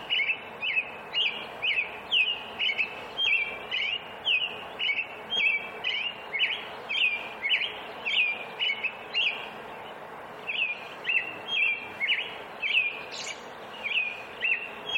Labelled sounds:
American Robin (Turdus migratorius)
- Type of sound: song